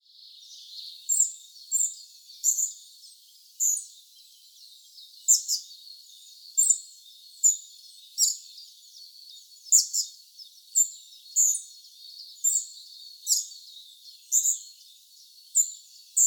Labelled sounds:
Spotted Flycatcher (Muscicapa striata)
- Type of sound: song
- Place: Riesewohld, Dithmarschen, Schleswig-Holstein, Germany
- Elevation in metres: 50
- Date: 2011-05-15
- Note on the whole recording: at the rim of a mixed dedicuous forest